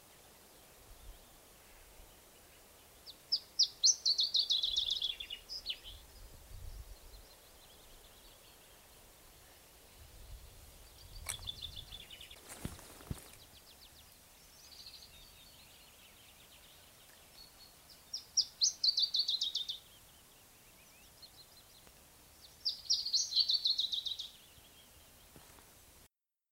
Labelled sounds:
Iberian Chiffchaff (Phylloscopus ibericus)
- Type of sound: song
- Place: Haarlem, Haarlem, Noord-Holland, Netherlands
- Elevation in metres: 0
- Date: 2009-06-06 08:00